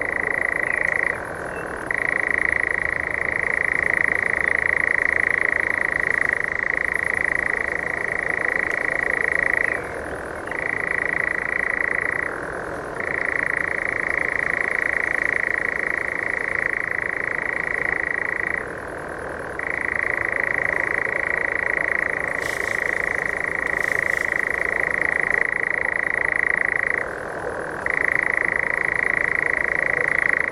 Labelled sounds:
European Nightjar (Caprimulgus europaeus)
- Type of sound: song